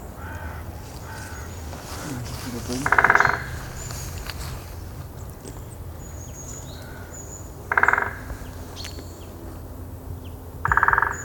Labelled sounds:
Great Spotted Woodpecker (Dendrocopos major)
- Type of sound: call, drumming
- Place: Stammheim, Andelfingen, Zürich, Switzerland
- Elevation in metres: 460
- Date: 2021-01-30 09:23
- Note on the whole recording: Nahe am Nussbaumersee, welcher zu 95% gefroren ist. Nur am Ufer ist es getaut. Bei 0:17 ist ein Mittelspecht zu hören. Mindestens zwei Buntspechte die gleichzeitig trommeln und ein dritter, der dazwischen ruft